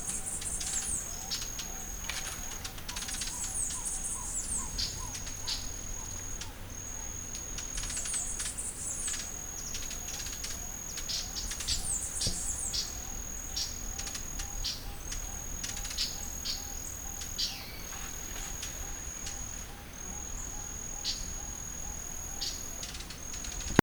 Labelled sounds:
Dusky-faced Tanager (Mitrospingus cassinii)
- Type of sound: call